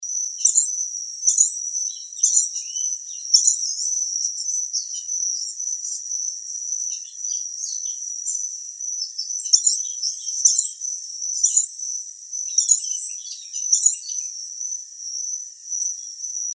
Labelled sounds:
Santa Marta Woodstar (Chaetocercus astreans)
- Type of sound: song
- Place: RNA El Dorado, below lodge, Colombia
- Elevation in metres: 1500
- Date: 2013-03-11